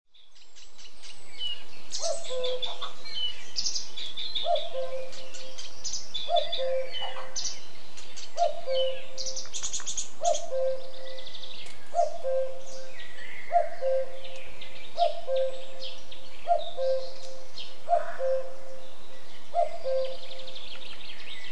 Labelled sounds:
Common Cuckoo (Cuculus canorus)
- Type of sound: call
- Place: Kruglany, Podlaskie Voivodeship, Poland
- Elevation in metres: 150
- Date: 2019-06-03 11:00